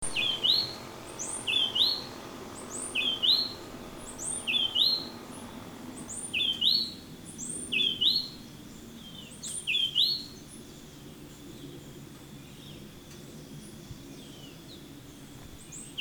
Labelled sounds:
Grey-breasted Wood Wren (Henicorhina leucophrys)
- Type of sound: song
- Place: Envigado, Antioquia, Colombia
- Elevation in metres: 2500
- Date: 2014-05-25 05:36
- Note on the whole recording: Near the road